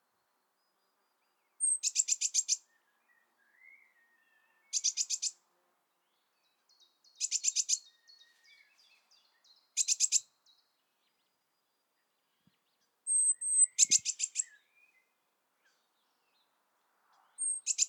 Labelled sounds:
Eurasian Blue Tit (Cyanistes caeruleus)
- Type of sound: call